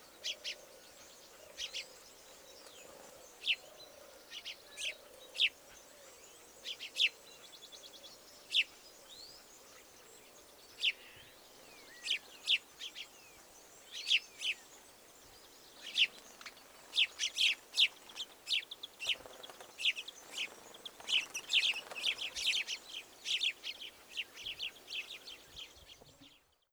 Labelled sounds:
Spanish Sparrow (Passer hispaniolensis)
- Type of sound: call